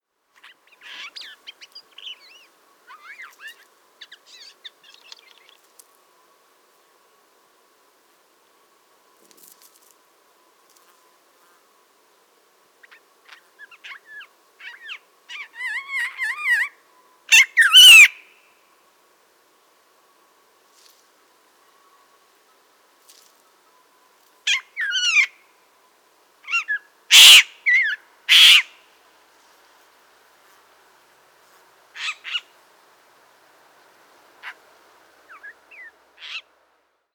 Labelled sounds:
Siberian Jay (Perisoreus infaustus)
- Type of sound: song
- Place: Sør-Fron, Oppland, Norway
- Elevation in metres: 800
- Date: 2017-07-15 09:00